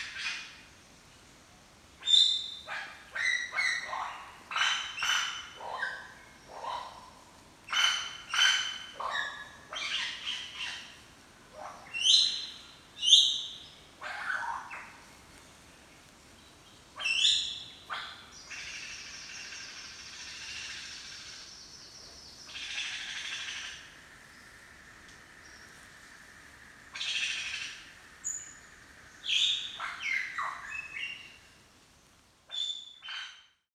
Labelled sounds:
Albert's Lyrebird (Menura alberti)
- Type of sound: song